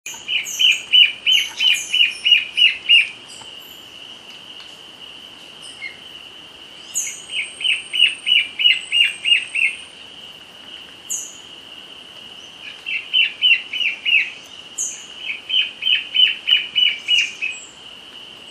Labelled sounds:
Silvery-flanked Antwren (Myrmotherula luctuosa)
- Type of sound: song
- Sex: male
- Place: Paulista, Estação Ecológica de Caetés, State of Pernambuco, Brazil
- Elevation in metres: 20
- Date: 2018-08-03 8:15